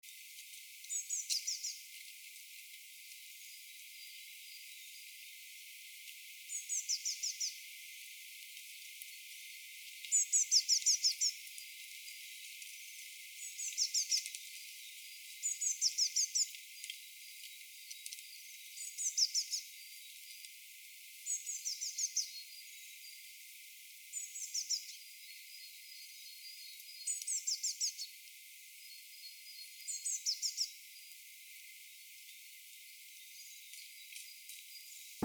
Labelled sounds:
Eurasian Blue Tit (Cyanistes caeruleus)
- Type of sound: song
- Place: Cheboksary, gorod Cheboksary, Республика Чувашская - Чувашия, Russian Federation
- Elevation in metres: 190
- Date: 2014-03-22 13:30